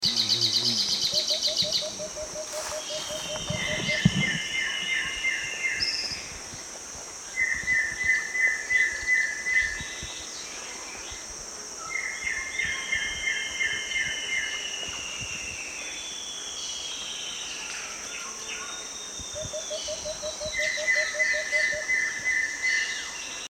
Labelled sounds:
Scarlet-hooded Barbet (Eubucco tucinkae)
- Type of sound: song
- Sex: female
- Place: Rio Chandless - Parque Estadual Chandless, Manoel Urbano - Acre, Brazil
- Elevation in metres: 180
- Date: 2019-05-07 06:30